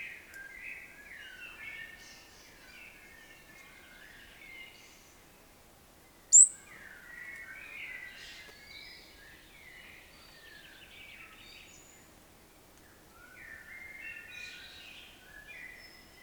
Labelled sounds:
Goldcrest (Regulus regulus)
- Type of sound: call